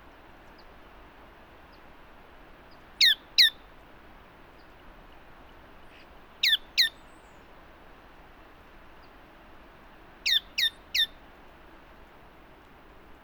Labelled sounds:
Tschudi's Tapaculo (Scytalopus acutirostris)
- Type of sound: call